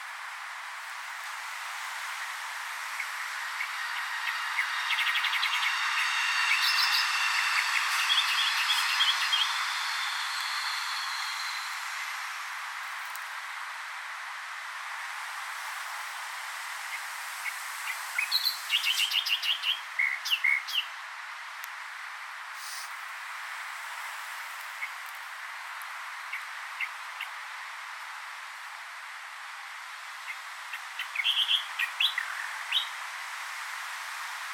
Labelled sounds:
Australian Reed Warbler (Acrocephalus australis)
- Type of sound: call